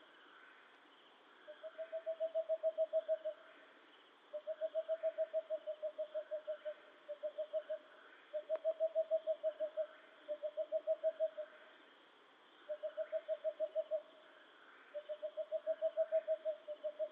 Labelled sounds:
Whiskered Screech Owl (Megascops trichopsis)
- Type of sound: song